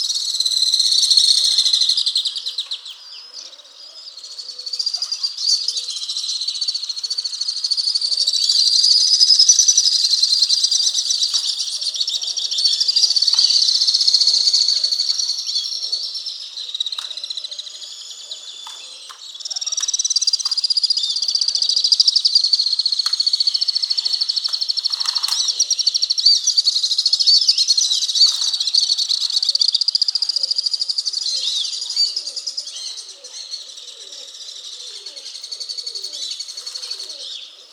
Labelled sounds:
Alpine Swift (Tachymarptis melba)